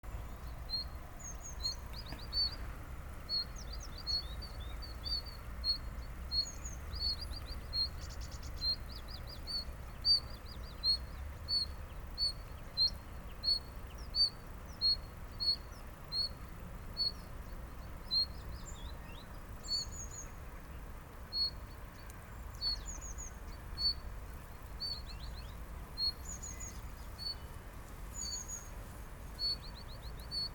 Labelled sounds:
Common Redstart (Phoenicurus phoenicurus)
- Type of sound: call
- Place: Novocheboksarsk, gorod Novocheboksarsk, Chuvashia, Russian Federation
- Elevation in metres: 60
- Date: 2013-09-15 10:00